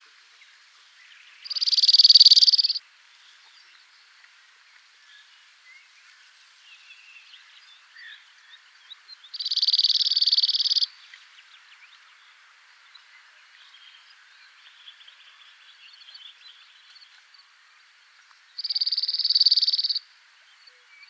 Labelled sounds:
Cirl Bunting (Emberiza cirlus)
- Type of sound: song
- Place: Castell'Azzara, Grosseto, Italy
- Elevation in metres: 800
- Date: 2010-05-22 06:00
- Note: very fast song type !